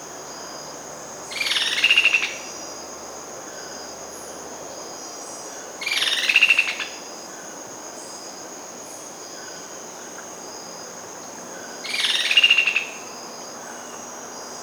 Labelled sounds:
Buff-throated Foliage-gleaner (Automolus ochrolaemus)
- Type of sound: song
- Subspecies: cervinigularis
- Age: adult
- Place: Teleférico, Rain Forest, Pococí, Limón Province, Costa Rica
- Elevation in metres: 420
- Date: 2024-02-04 07:30